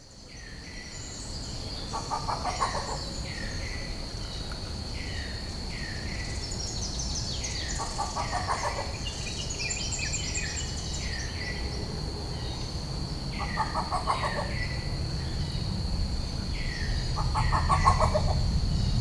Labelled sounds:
Eastern Plantain-eater (Crinifer zonurus)
- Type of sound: call
- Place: Botanical Gardens Entebbe, Wakisso District, Uganda
- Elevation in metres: 1100
- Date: 2013-06-09 07:30